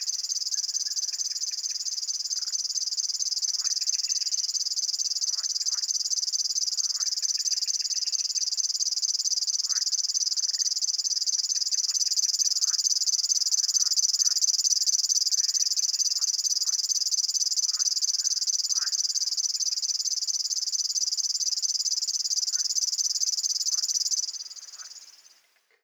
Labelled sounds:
River Warbler (Locustella fluviatilis)
- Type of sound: song